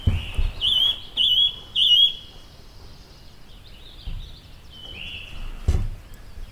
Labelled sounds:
Snowy-cheeked Laughingthrush (Ianthocincla sukatschewi)
- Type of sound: song
- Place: Long Lake (Changhai), Jiuzhaigou National Park, Sichuan, China
- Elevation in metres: 3100
- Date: 2013-05-18 08:30